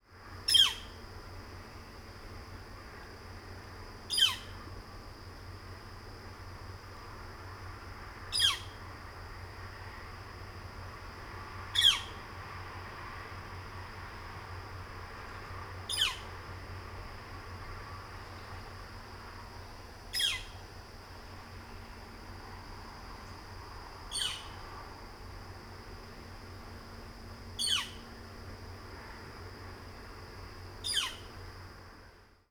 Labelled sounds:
Northern Flicker (Colaptes auratus)
- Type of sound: call
- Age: adult
- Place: Loyalist (near Prince Edward), Prince Edward County, Ontario, Canada
- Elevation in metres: 80
- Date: 2020-09-07 10:00
- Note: Homemade parabolic with EM172s, high in forest tree near water